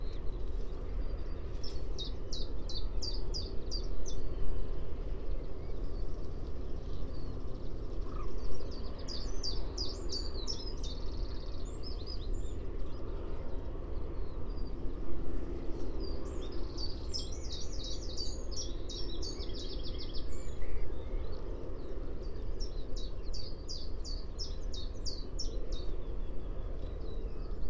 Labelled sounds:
Common Chiffchaff (Phylloscopus collybita)
- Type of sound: song
- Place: Tacumshin Lake (East End), County Wexford, Ireland
- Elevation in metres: 0
- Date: 2023-04-08 07:00